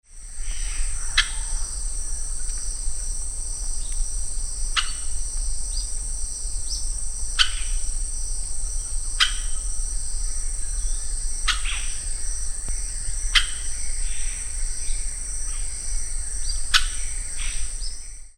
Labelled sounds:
Crested Oropendola (Psarocolius decumanus)
- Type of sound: call
- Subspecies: maculosus
- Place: ARCC, Madre de Dios, Peru
- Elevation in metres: 150
- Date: 2009-07-29 14:50